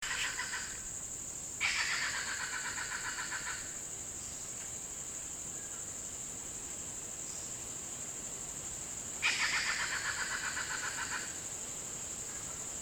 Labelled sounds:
Stork-billed Kingfisher (Pelargopsis capensis)
- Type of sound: call
- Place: Ratnagiri, Maharashtra, India
- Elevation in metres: 20
- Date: 2016-08-10 02:00